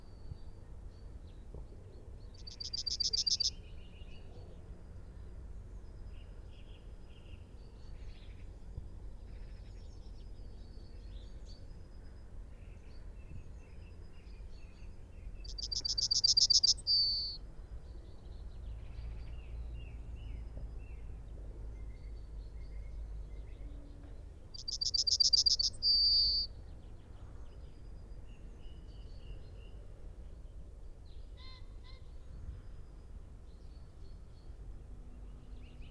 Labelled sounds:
Yellowhammer (Emberiza citrinella)
- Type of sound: song
- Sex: male
- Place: Ryedale District (near West Lutton), North Yorkshire, England, United Kingdom
- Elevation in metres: 90
- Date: 2014-03-24 07:19